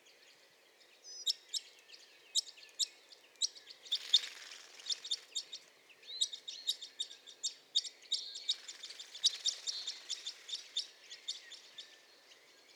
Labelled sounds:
Red Crossbill (Loxia curvirostra)
- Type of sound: flight call